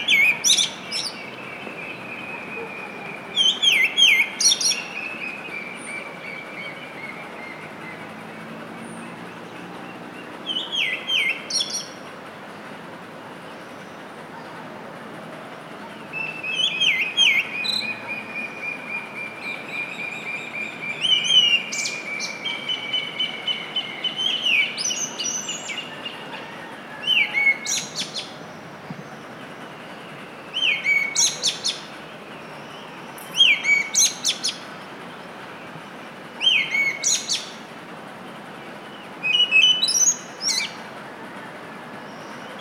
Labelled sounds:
Great Thrush (Turdus fuscater)
- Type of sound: song